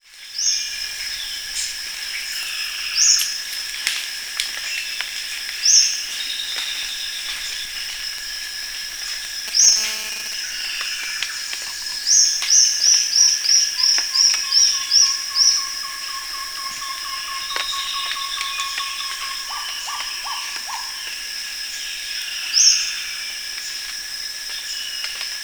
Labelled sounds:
White-fronted Tyrannulet (Phyllomyias zeledoni)
- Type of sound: song
- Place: Wild Sumaco Lodge, Cantón Archidona, Napo, Ecuador
- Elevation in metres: 1500
- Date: 2024-03-07 17:28